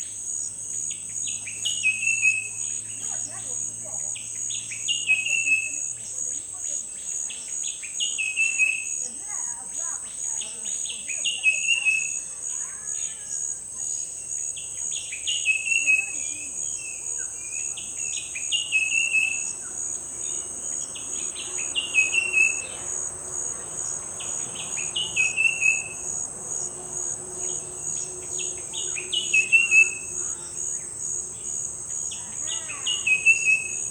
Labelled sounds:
Puvel's Illadopsis (Illadopsis puveli)
- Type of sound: song